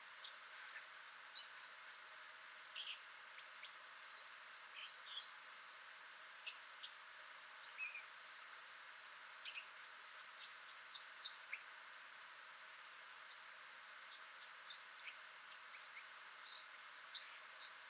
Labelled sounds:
White-throated Dipper (Cinclus cinclus)
- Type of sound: song